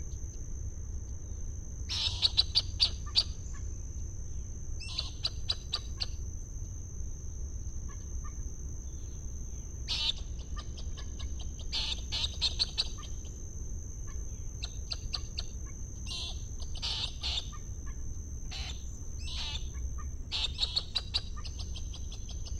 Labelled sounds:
Northern Jacana (Jacana spinosa)
- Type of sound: call